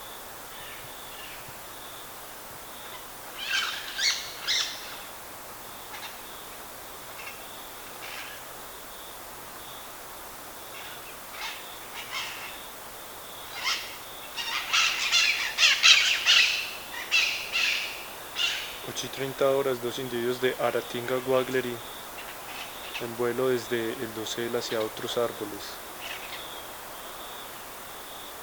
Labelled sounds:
Scarlet-fronted Parakeet (Psittacara wagleri)
- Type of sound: flight call
- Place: Bremen-Cuchillas, Vereda Cruces, Filandia, Quindío, Colombia
- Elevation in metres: 1890
- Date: 2008-02-07 08:30
- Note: Two birds flying over the canopy. ID accurancy: 100%. Habitat: Canopy of low montane forest. Code: OHM023B_1002 Psittacara wagleri. Equipment: Marantz PMD 222 with Sennheiser ME 66, TDK 60 SA-II